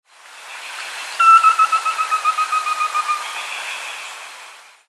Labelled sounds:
Helmeted Woodpecker (Celeus galeatus)
- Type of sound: song
- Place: PN do Iguazu-Pozo Preto, Parana, Brazil
- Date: 1990-08-08